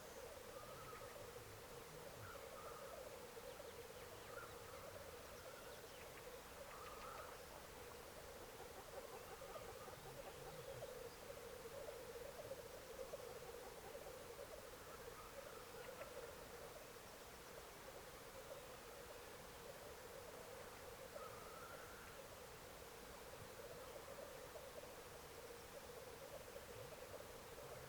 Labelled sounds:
Black Grouse (Lyrurus tetrix)